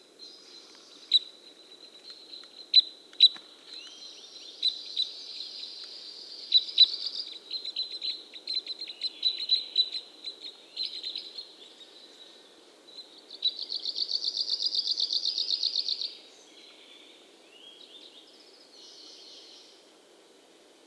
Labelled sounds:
Arctic Warbler (Phylloscopus borealis)
- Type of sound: song